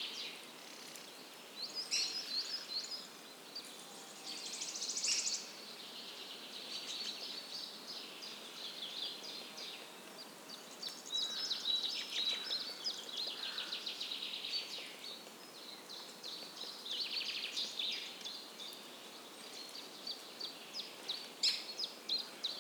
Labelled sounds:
Great Spotted Woodpecker (Dendrocopos major)
- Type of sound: call